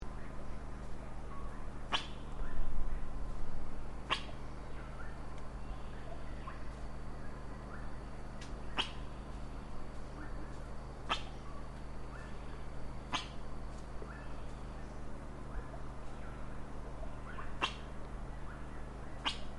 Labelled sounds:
Razor-billed Curassow (Mitu tuberosum)
- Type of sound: call
- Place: Manu Learning Center, Madre de Dios, Peru
- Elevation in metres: 500
- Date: 2011-06-28 07:55
- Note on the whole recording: Calls among a family along the trail. Under 'friaje' conditions, cool and cloudy and temps in the low 60s F (~16 C). Generator running in background